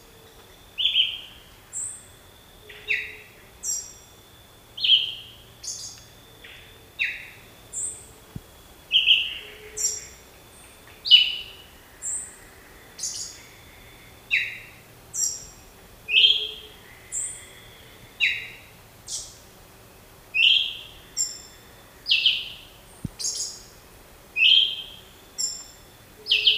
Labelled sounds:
Black-hooded Thrush (Turdus olivater)
- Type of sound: song